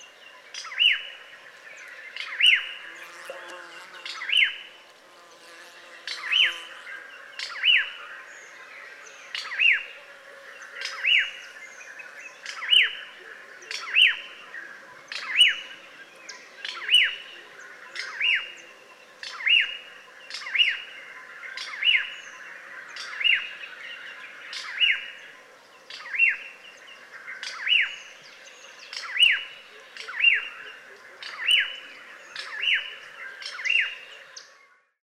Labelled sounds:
Black-backed Puffback (Dryoscopus cubla)
- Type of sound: call